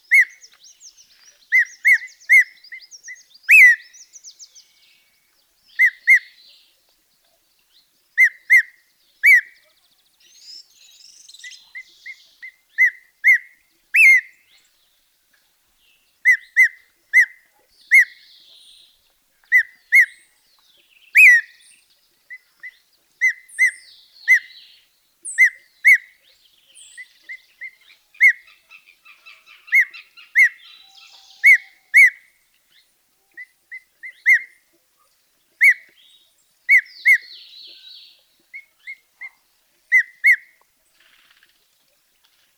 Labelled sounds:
Smoky Bush Tyrant (Myiotheretes fumigatus)
- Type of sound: song